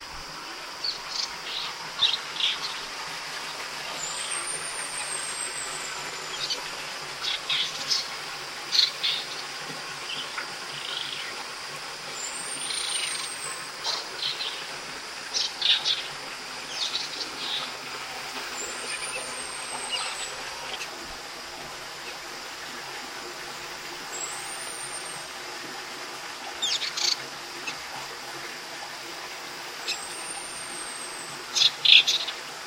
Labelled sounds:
Pin-striped Tit-Babbler (Mixornis gularis)
- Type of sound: call
- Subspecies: gularis
- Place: Bukit Tinggi, Bentong, Pahang, Malaysia
- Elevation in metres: 900
- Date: 2013-09-13 09:30